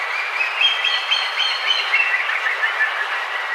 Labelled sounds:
Common Black Hawk (Buteogallus anthracinus)
- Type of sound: call
- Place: Palo Verde Ecological Reserve, Blythe, Riverside County, California, United States
- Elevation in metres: 90
- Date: 2015-04-22 05:30
- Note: High and low pass filters, amplification used in Audacity. Documentation also submitted to California Bird Records Committee. A pair was present with one bird calling in the recording. Same individual as XC266899